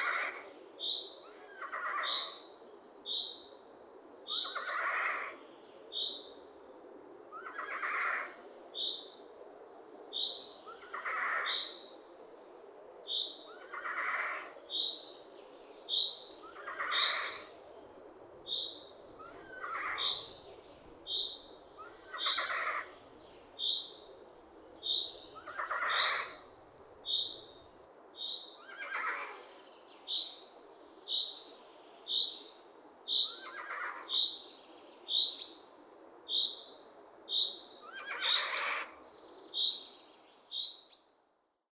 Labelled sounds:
Eurasian Jay (Garrulus glandarius)